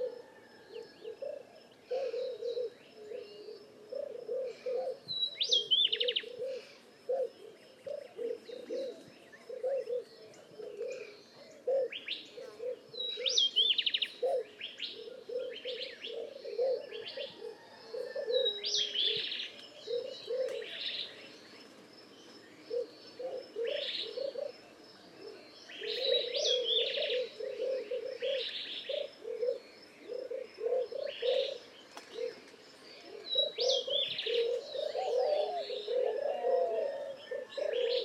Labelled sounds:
Russet-crowned Motmot (Momotus mexicanus)